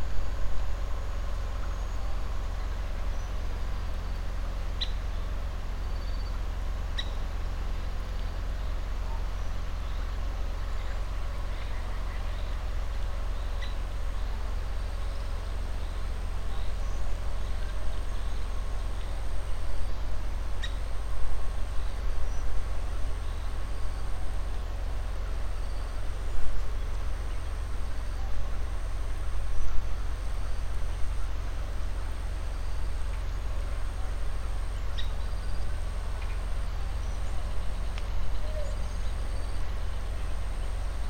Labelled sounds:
Grey-capped Pygmy Woodpecker (Yungipicus canicapillus)
- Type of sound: call